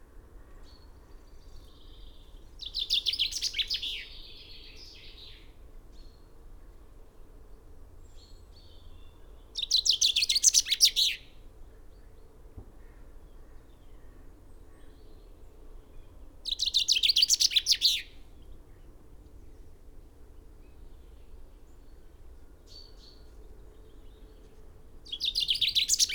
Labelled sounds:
Common Chaffinch (Fringilla coelebs)
- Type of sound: call, song
- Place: Ryedale District (near West Lutton), North Yorkshire, England, United Kingdom
- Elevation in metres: 100
- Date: 2016-02-13 08:29